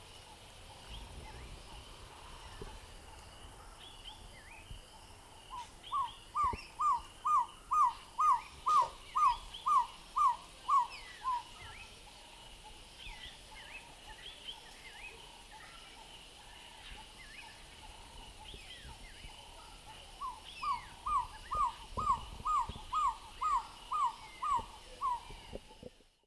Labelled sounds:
African Barred Owlet (Glaucidium capense)
- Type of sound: song